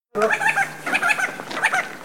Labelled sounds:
Resplendent Quetzal (Pharomachrus mocinno)
- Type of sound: flight call
- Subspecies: costaricensis
- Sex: male
- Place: Copey District, Dota, San José, Costa Rica
- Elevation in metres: 2600
- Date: 2019-07-23 16:00
- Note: Same individual as in XC489957 (where note date erroneously stated to be 24 July)